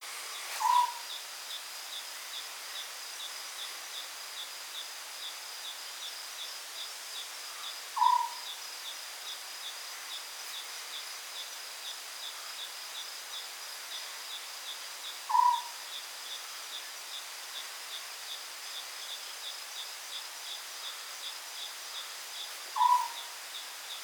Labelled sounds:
African Scops Owl (Otus senegalensis)
- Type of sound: call
- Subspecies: senegalensis
- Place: Elephant Bedroom Camp, Samburu National Reserve, Samburu County, Kenya
- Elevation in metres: 850
- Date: 2022-02-28 05:00